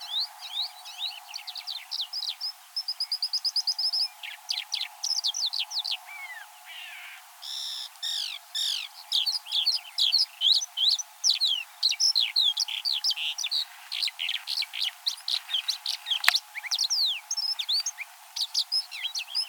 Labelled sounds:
White-winged Lark (Alauda leucoptera)
- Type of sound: song